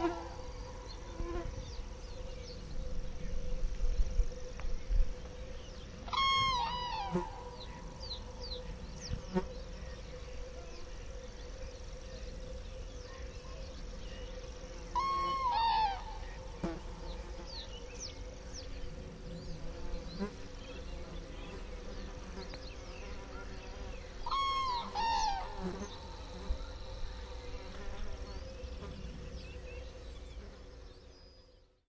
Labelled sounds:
Common Crane (Grus grus)
- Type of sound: call